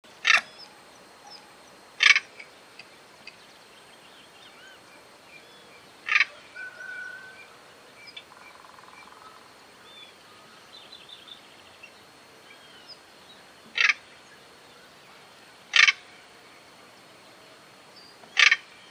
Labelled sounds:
Crested Caracara (Caracara plancus)
- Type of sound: song
- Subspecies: plancus
- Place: Setor Samambaia, mata seca, perto da UFG-Agronomia, Goiânia-Goiás, Brazil
- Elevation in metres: 750
- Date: 2018-07-29 6:30